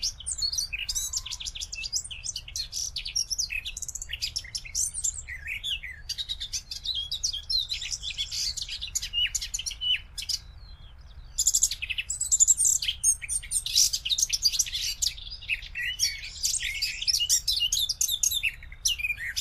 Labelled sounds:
Eurasian Blackcap (Sylvia atricapilla)
- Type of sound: song